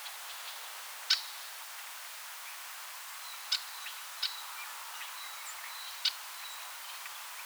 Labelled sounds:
Red-winged Blackbird (Agelaius phoeniceus)
- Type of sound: call
- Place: I-82, Exit 11, Kittitas County, Washington, United States
- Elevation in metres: 650
- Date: 2022-05-12 12:41